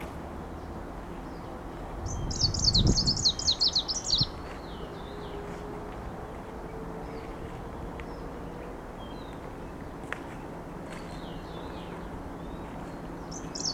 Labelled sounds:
Greenish Warbler (Phylloscopus trochiloides)
- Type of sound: song